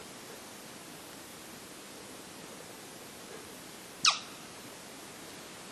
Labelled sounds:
Boreal Owl (Aegolius funereus)
- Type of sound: call
- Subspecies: richardsoni
- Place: Apache Creek, United States
- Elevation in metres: 3117
- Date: 2012-08-10